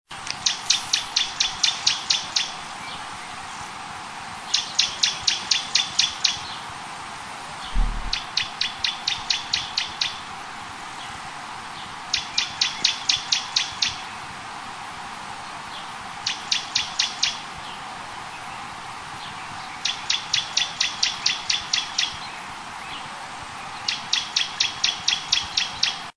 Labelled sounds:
Green-backed Camaroptera (Camaroptera brachyura)
- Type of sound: song
- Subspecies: brachyura
- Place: Olifants Camp, Kruger National Park, South Africa
- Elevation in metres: 240